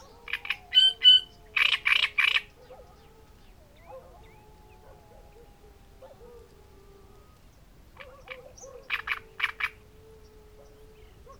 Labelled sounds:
Great Reed Warbler (Acrocephalus arundinaceus)
- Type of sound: song